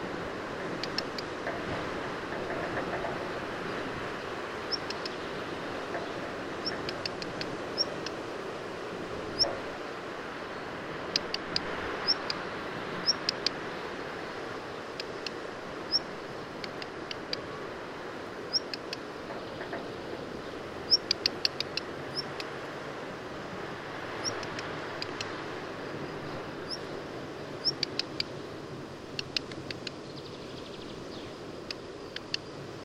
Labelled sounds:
Black Redstart (Phoenicurus ochruros)
- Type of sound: call